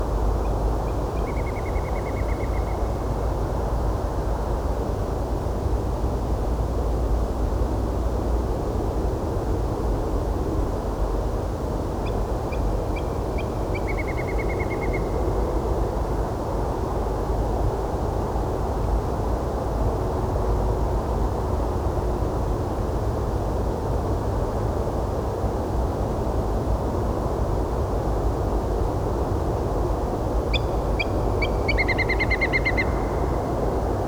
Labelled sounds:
Little Grebe (Tachybaptus ruficollis)
- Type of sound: nocturnal flight call
- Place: Forêt de Sénart (near Montgeron), Essonne, Île-de-France, France
- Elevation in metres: 90
- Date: 2021-05-06 02:34
- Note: 3 séries avec notes introductives typiques. La série la plus proche en 0:29